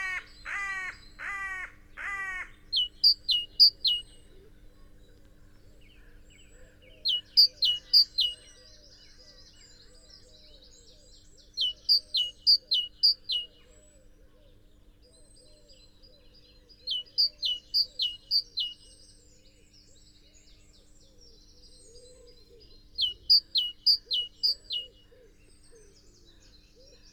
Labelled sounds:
Great Tit (Parus major)
- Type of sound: call, song
- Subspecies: newtoni
- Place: Ryedale District, North Yorkshire, England, United Kingdom
- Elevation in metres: 80
- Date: 2018-03-11 05:00